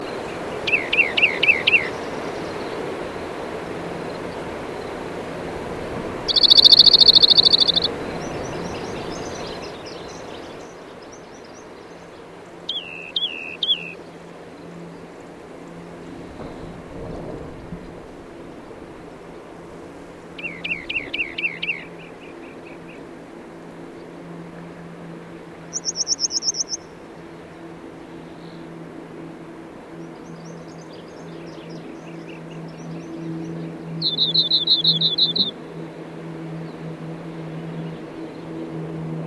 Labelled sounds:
Rock Wren (Salpinctes obsoletus)
- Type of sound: song
- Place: Lake Hughes Road mile 12.2, Los Angeles County, California, United States
- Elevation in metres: 600
- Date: 2016-05-01 12:12